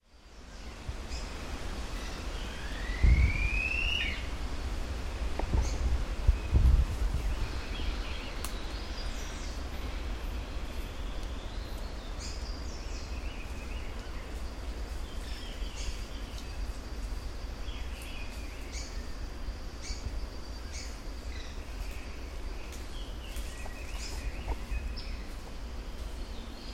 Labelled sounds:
Russet-winged Spadebill (Platyrinchus leucoryphus)
- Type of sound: call, song
- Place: Fazenda Bacury, Anhembi, São Paulo, Brazil
- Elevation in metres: 550
- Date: 2013-11-13 08:30
- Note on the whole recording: Recorded in the dry forest of Fazenda Bacury. Wind noise made recording difficult